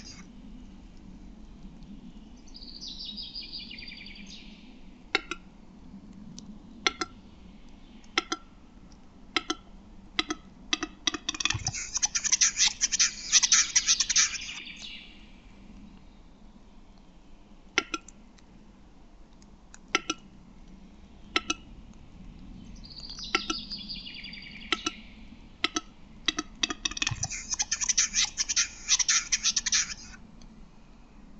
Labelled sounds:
Western Capercaillie (Tetrao urogallus)